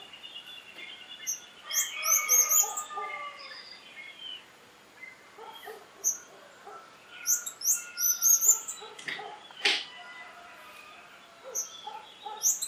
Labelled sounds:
Crowned Slaty Flycatcher (Griseotyrannus aurantioatrocristatus)
- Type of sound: song